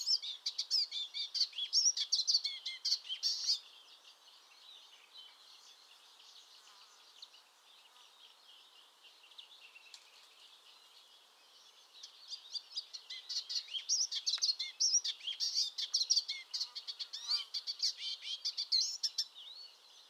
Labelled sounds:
Western Olivaceous Warbler (Iduna opaca)
- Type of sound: song